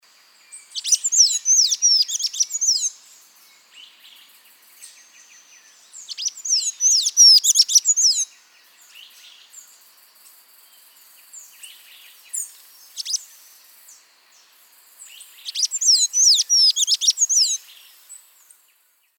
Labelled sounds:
Golden-chevroned Tanager (Thraupis ornata)
- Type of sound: song
- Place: Serra da Bocaina. Casa da Bocaina, Brazil
- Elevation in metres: 1350
- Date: 2005-01-23 06:30
- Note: Casa da Bocaina. Montane forest. Singing on top of an emergent